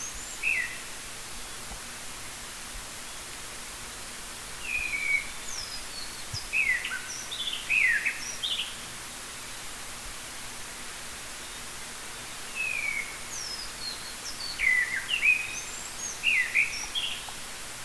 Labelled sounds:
Grey Trembler (Cinclocerthia gutturalis)
- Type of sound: song